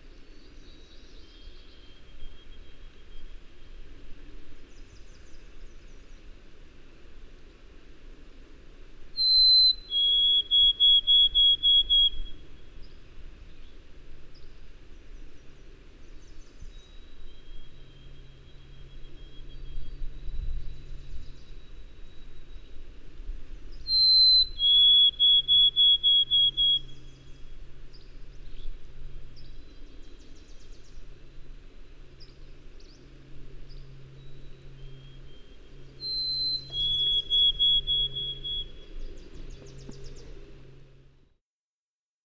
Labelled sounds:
White-throated Sparrow (Zonotrichia albicollis)
- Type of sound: song